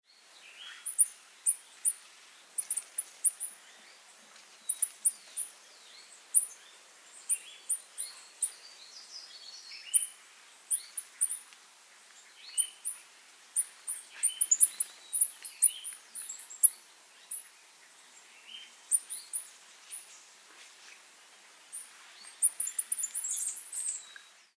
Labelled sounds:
Blue-and-black Tanager (Tangara vassorii)
- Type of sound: call, flight call
- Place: Reserva Rio Blanco, Aguas de Manizales, Manizales, Colombia
- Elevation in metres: 2200
- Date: 2017-02-02 07:48